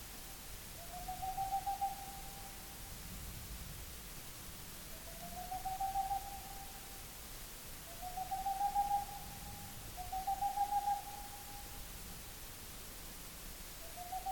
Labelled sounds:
Boreal Owl (Aegolius funereus)
- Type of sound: song